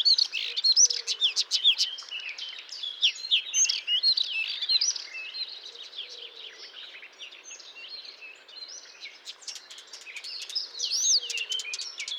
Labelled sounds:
Blyth's Reed Warbler (Acrocephalus dumetorum)
- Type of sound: song